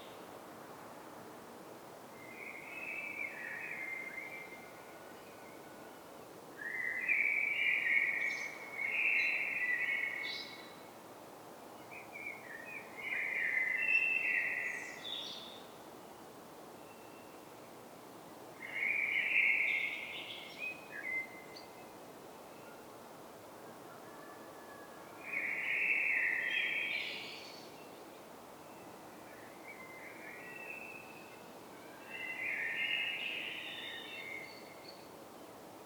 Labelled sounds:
Common Blackbird (Turdus merula)
- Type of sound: song